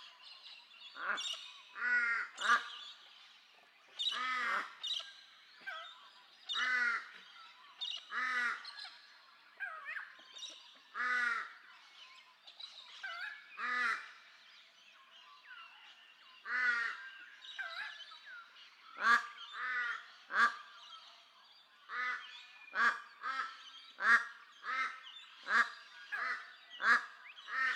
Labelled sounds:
Torresian Crow (Corvus orru)
- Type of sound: call